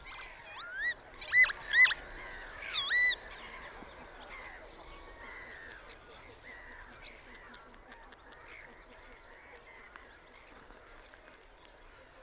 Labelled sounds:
Northern Lapwing (Vanellus vanellus)
- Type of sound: song
- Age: adult
- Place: Husebymaden, Kronoberg County, Sweden
- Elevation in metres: 140
- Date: 2021-05-02 11:10